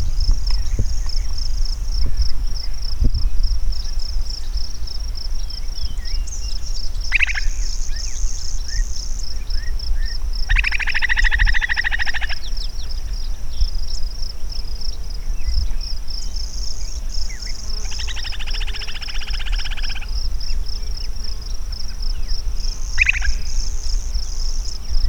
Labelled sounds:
Upland Sandpiper (Bartramia longicauda)